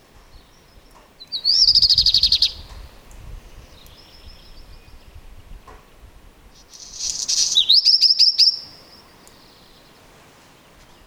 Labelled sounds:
Black Redstart (Phoenicurus ochruros)
- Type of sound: song